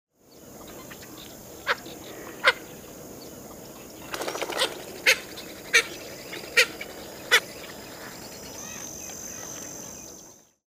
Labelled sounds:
Blue-winged Teal (Spatula discors)
- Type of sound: call, flight call
- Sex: female
- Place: Viera Wetlands, Florida, United States
- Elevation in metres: 10
- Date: 2016-12-12 08:11
- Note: in marsh